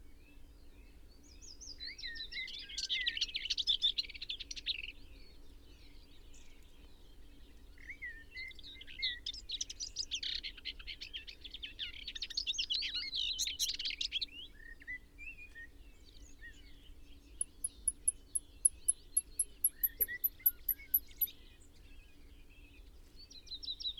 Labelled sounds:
Lesser Whitethroat (Curruca curruca)
- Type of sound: song
- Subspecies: curruca
- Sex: male
- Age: adult
- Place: Ryedale District, (near Weaverthorpe), North Yorkshire, England, United Kingdom
- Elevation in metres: 100
- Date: 2020-05-19 07:20